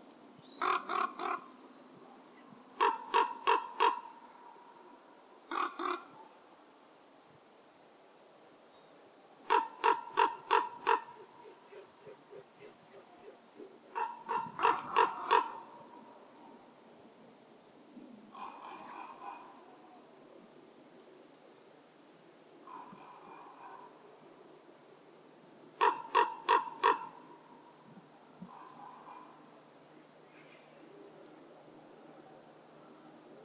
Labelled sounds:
Northern Raven (Corvus corax)